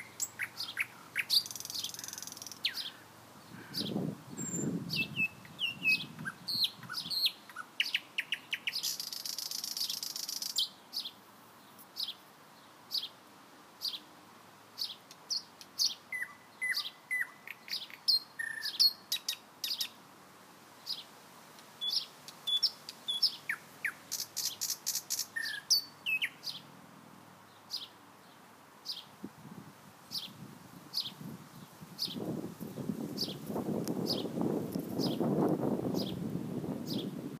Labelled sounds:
Thrush Nightingale (Luscinia luscinia)
- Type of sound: song